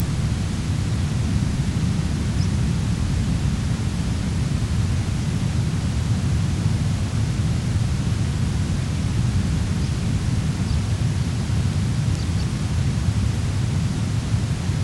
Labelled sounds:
Meadow Pipit (Anthus pratensis)
- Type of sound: nocturnal flight call
- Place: Tory Island, County Donegal, County Donegal, Ireland
- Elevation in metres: 10
- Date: 2021-08-22 05:34